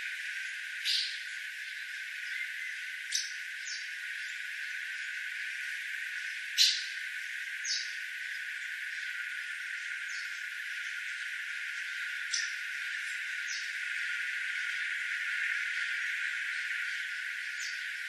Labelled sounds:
Common House Martin (Delichon urbicum)